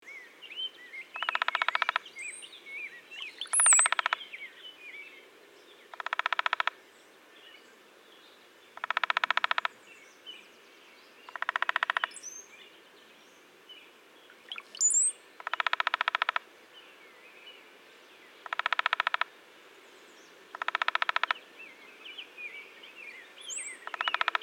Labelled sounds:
Downy Woodpecker (Dryobates pubescens)
- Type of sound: drumming
- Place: Grey Cloud Dunes SNA, Washington, Minnesota, United States
- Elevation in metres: 220
- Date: 2013-05-25 9:14